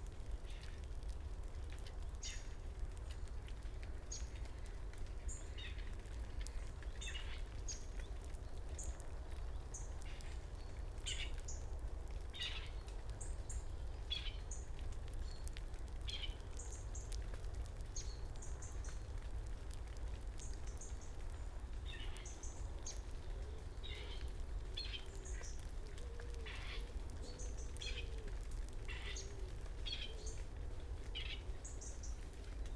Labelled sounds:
Grey Partridge (Perdix perdix)
- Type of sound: call